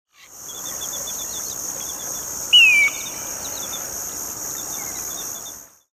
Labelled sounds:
Grey Plover (Pluvialis squatarola)
- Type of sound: flight call
- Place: Gator Creek, Merritt Island NWR, Brevard County, Florida, United States
- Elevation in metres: 0
- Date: 2016-09-04 06:53
- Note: long flight over marsh